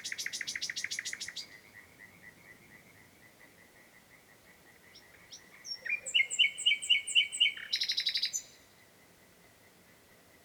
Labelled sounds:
Common Nightingale (Luscinia megarhynchos)
- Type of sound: song